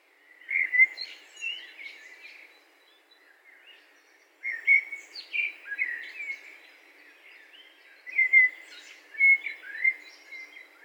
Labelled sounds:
Common Blackbird (Turdus merula)
- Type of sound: song